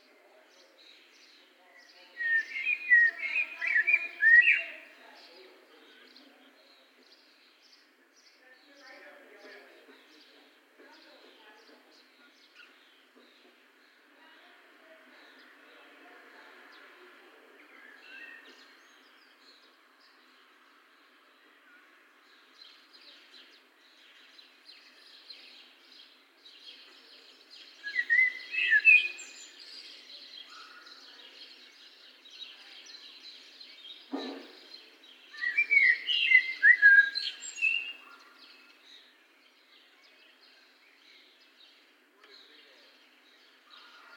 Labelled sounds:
Common Blackbird (Turdus merula)